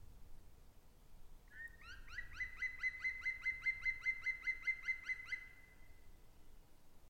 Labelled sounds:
Black Woodpecker (Dryocopus martius)
- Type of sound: song
- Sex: male
- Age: adult
- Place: Wrocław Voivodeship (near Wrocław), Wrocław, Województwo dolnośląskie, Poland
- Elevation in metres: 120
- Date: 2020-04-20 15:00